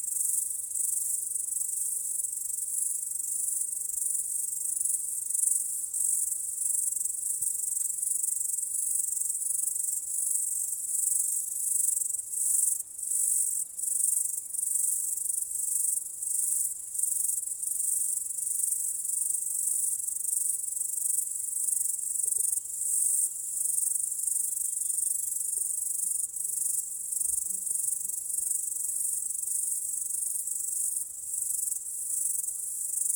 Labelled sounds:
Calabrian Green Bush-cricket (Tettigonia silana)
- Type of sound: calling song